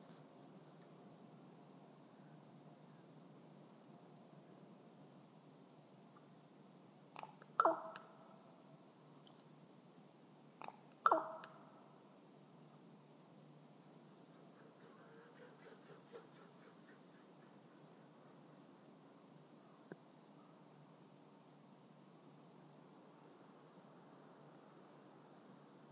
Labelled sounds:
Northern Raven (Corvus corax)
- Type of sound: call